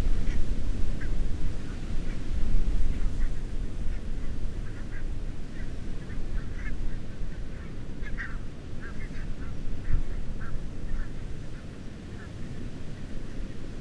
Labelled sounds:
Barnacle Goose (Branta leucopsis)